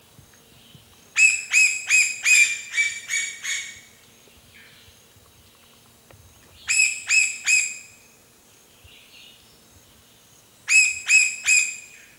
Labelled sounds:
Ochre-backed Woodpecker (Celeus ochraceus)
- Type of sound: song
- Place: Crasto forest, Sergipe, Brazil
- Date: 2004-02-03 09:30
- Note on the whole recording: ID certainty 100%. (Archiv. tape 306 side A track 38 seq. A)